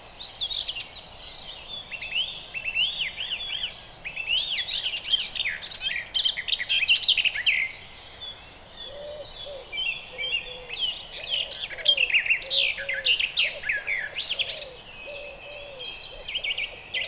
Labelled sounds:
Garden Warbler (Sylvia borin)
- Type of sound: song